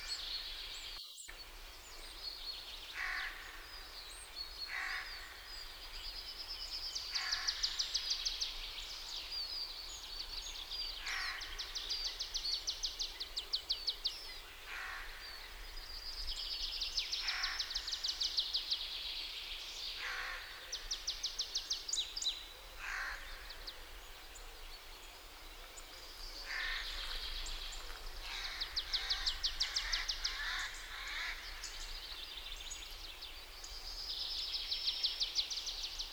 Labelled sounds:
Marsh Tit (Poecile palustris)